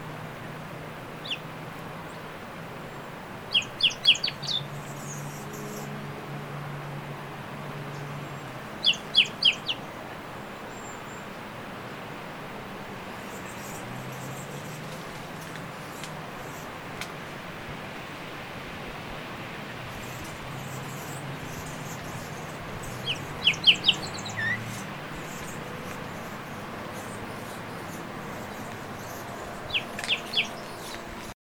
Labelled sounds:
Song Sparrow (Melospiza melodia)
- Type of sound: song